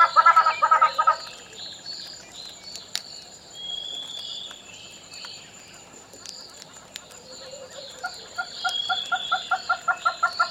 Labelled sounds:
Southern Red-billed Hornbill (Tockus rufirostris)
- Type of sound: call